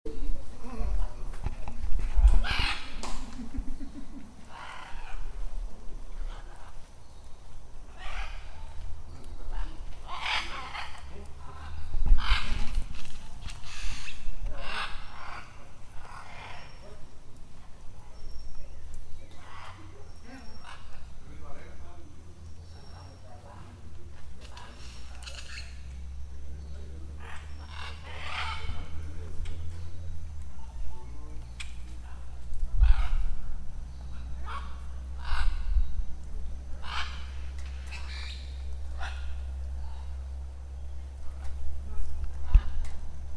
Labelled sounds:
Scarlet Macaw (Ara macao)
- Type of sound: call
- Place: Copan Ruinas, Copan, Honduras
- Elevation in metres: 700
- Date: 2014-10-12 07:30